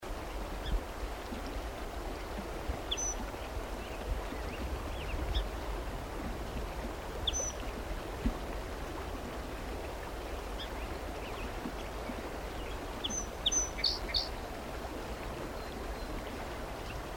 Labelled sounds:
Song Sparrow (Melospiza melodia)
- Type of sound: call, song
- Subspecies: fisherella
- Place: Wyman Canyon, White Mountains, Inyo, California, United States
- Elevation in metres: 2400
- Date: 1995-06-02 20:00
- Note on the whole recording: series of recordings in the evening, with a few calls at the end after much canescens Fox Sparrow